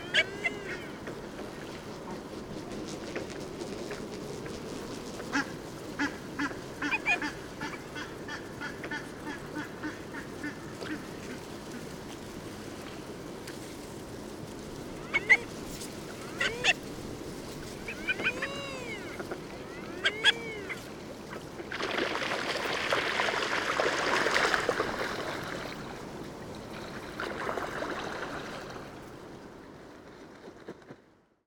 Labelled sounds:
Common Pochard (Aythya ferina)